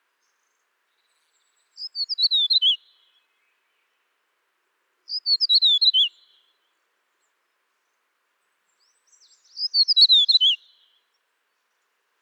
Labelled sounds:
Grey Bush Chat (Saxicola ferreus)
- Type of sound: call, song
- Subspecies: haringtoni
- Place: Wuyi Shan, Jiangxi, China
- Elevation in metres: 1100
- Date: 2011-04-10 17:00